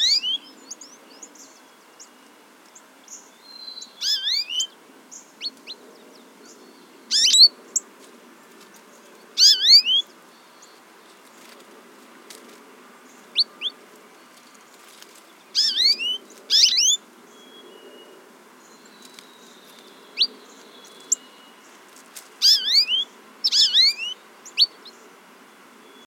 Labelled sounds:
American Goldfinch (Spinus tristis)
- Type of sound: call